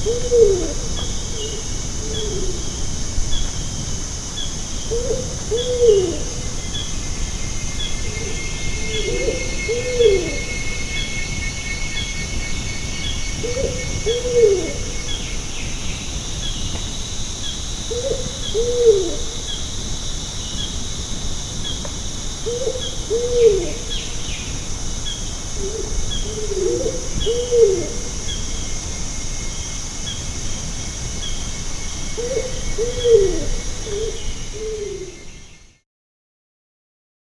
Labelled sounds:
Bornean Ground Cuckoo (Carpococcyx radiceus)
- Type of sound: song